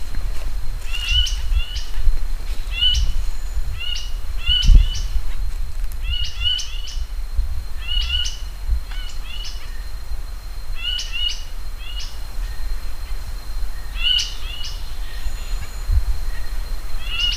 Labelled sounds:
Olive Bulbul (Iole viridescens)
- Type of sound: call